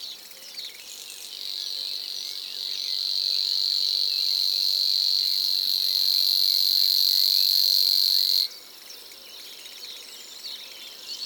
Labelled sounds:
Savi's Warbler (Locustella luscinioides)